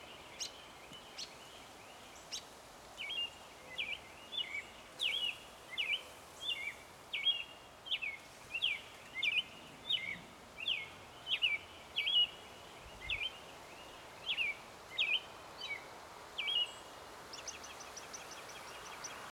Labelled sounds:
American Robin (Turdus migratorius)
- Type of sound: song
- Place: Hephzibah, Richmond, Georgia, United States
- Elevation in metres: 120
- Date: 2013-03-05 17:30